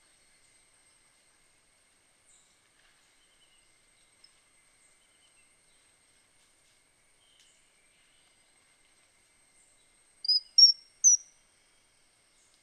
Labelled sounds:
Lompobattang Flycatcher (Ficedula bonthaina)
- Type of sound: song